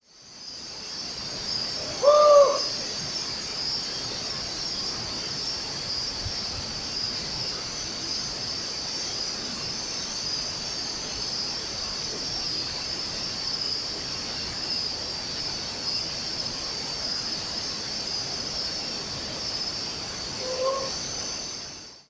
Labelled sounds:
Tawny-browed Owl (Pulsatrix koeniswaldiana)
- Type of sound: call
- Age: adult
- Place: Cerro Monje, departamento San Javier, Misiones, Argentina
- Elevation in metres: 260
- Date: 2019-02-17 03:05